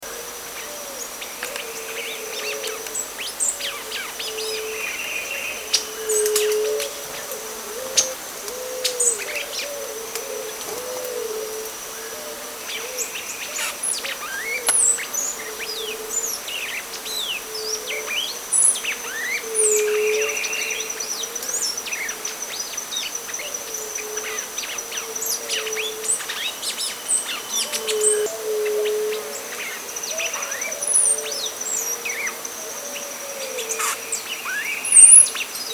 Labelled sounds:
Black-goggled Tanager (Trichothraupis melanops)
- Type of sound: call, song
- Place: campo mourao, paraná, Brazil
- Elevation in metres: 640
- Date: 2012-10-28 17:00
- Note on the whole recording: Semideciduous seazonal forest